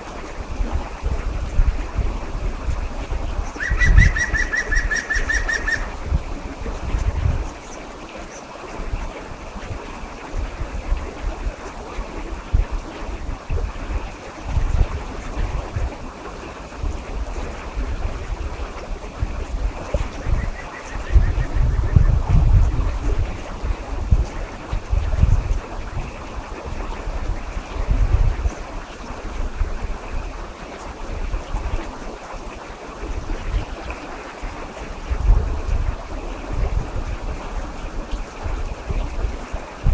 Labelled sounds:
European Green Woodpecker (Picus viridis)
- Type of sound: call